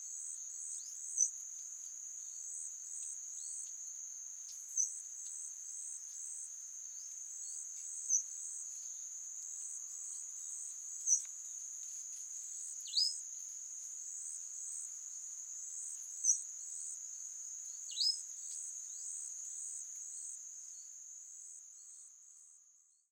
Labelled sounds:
Red Avadavat (Amandava amandava)
- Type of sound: subsong